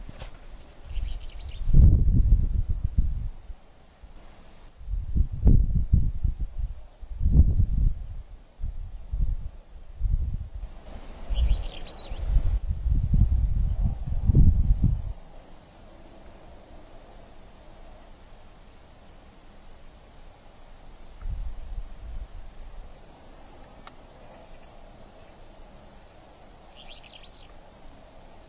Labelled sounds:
Eastern Black-eared Wheatear (Oenanthe melanoleuca)
- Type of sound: song
- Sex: male
- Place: Altamura, Città Metropolitana di Bari, Puglia, Italy
- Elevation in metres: 460
- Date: 2018-06-07 17:30